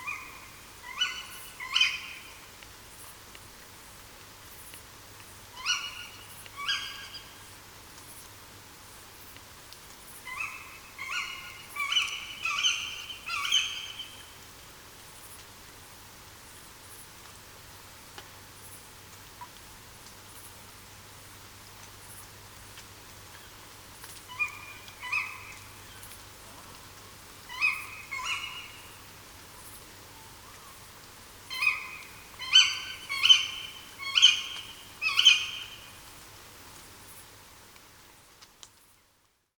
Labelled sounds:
Tawny Owl (Strix aluco)
- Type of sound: call